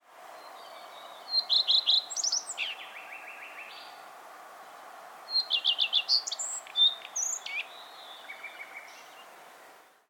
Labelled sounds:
Common Redstart (Phoenicurus phoenicurus)
- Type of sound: song
- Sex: male
- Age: adult
- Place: South Park (near Głogów), Dolnośląskie Voivodeship, Poland
- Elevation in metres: 110
- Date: 2022-05-03 06:50
- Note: park in the city